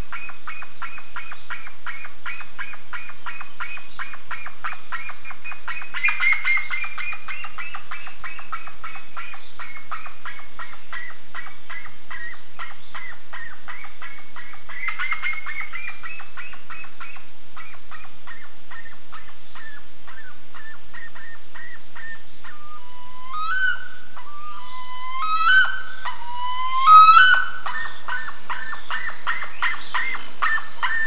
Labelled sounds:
Cauca Guan (Penelope perspicax)
- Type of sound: alarm call